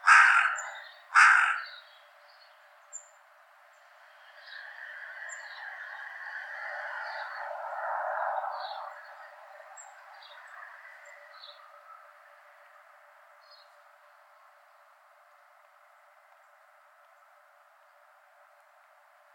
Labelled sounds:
Carrion Crow (Corvus corone)
- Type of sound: call